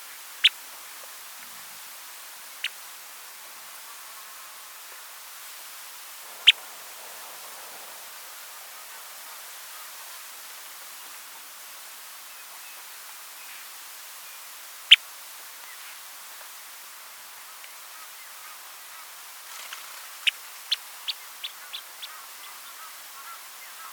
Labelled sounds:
Kittlitz's Plover (Charadrius pecuarius)